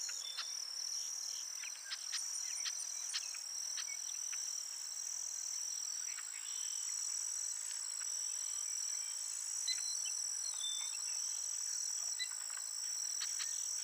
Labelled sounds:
Red-winged Blackbird (Agelaius phoeniceus)
- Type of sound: flight call